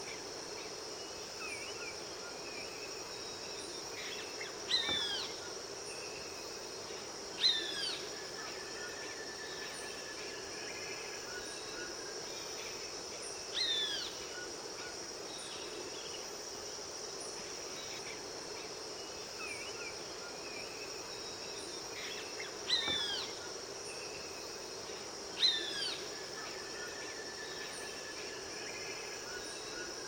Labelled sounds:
Great Kiskadee (Pitangus sulphuratus)
- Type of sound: song
- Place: Parque Nacional Yasuní, Orellana, Ecuador
- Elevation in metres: 240
- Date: 2015-09-21 06:00
- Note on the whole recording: This recording is part of a recording made at dawn in Yasuni National Park, province of Orellana, Ecuador. I tried to separate the main voices that were heard at that moment. If anyone is interested I have the original recording